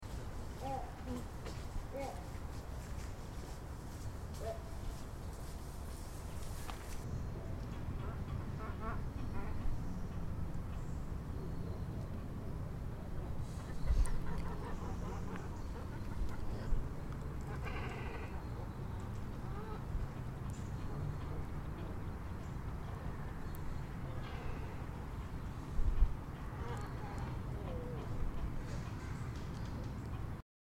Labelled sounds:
Great Cormorant (Phalacrocorax carbo)
- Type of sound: call
- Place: Lyon, Rhône, Auvergne-Rhône-Alpes, France
- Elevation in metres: 170
- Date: 2018-11-04 09:30